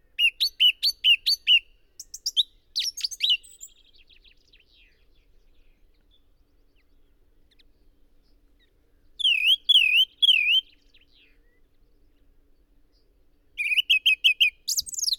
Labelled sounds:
Song Thrush (Turdus philomelos)
- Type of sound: song